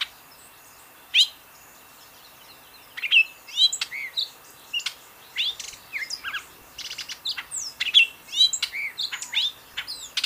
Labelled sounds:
Hooded Oriole (Icterus cucullatus)